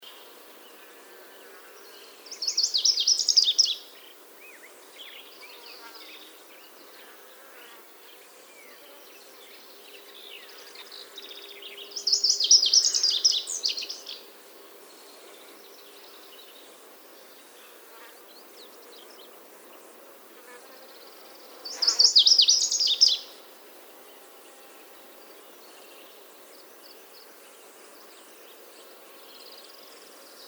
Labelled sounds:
Lazuli Bunting (Passerina amoena)
- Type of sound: song
- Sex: male
- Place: Blue Ridge Rd, Solano County, California, United States
- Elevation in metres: 750
- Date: 2023-05-19 07:17